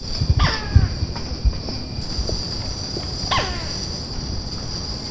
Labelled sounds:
Red-necked Woodpecker (Campephilus rubricollis)
- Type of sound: call
- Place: Cocha Cashu Biological Station, Manu National Park, Peru
- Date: 2001-09-23